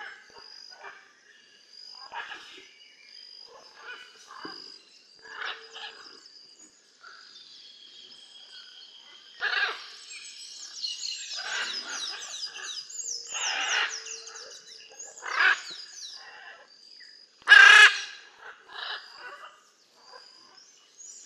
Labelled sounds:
Blue-and-yellow Macaw (Ara ararauna)
- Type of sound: call